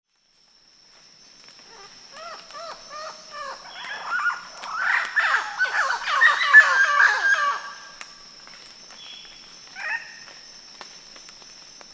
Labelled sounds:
Red-browed Amazon (Amazona rhodocorytha)
- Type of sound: canto
- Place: RPPN Estação Veracel, Porto Seguro-BA, Bahia, Brazil
- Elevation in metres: 80
- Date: 2017-06-30 06:50
- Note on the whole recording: habitat:Mata Atlântica - baixada; recorder:Sony PCM-M10; microphone:Sennheiser ME-066; volume setting:5.; weather:Nublado